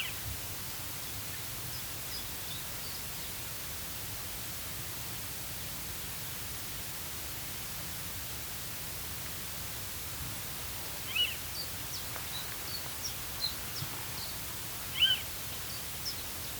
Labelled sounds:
Western Marsh Harrier (Circus aeruginosus)
- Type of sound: flight call